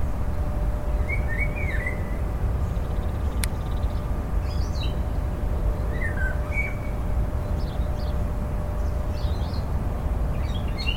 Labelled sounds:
Eurasian Golden Oriole (Oriolus oriolus)
- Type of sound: song